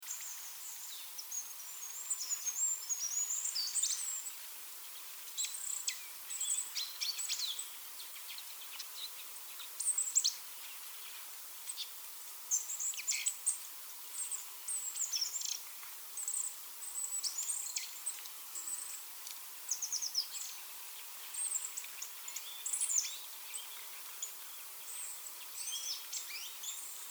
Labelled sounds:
Goldcrest (Regulus regulus)
- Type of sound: imitation, song, subsong
- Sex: female, male
- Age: adult
- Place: Brumunddal, Langodden, Furnesfjorden, Norway
- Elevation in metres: 120
- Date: 2020-03-07 14:58
- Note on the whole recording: Imitation of eurasian siskin